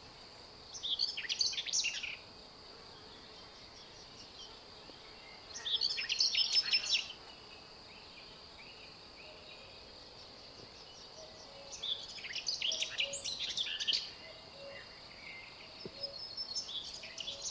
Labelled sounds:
Common Whitethroat (Curruca communis)